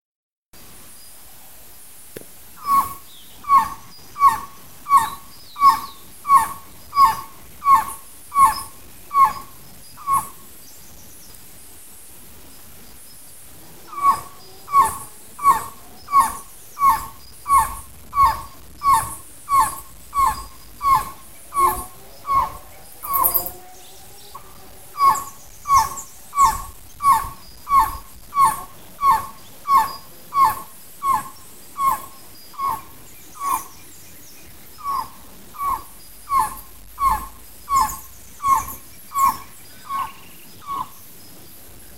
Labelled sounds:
Pearly-breasted Cuckoo (Coccyzus euleri)
- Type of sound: song
- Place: Laurentino, Laurentino, Santa Catarina, Brazil
- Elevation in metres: 360
- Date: 2018-11-02 13:30